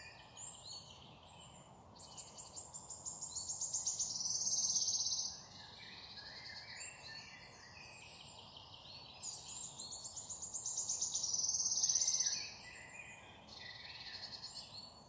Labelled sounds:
Wood Warbler (Phylloscopus sibilatrix)
- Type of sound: song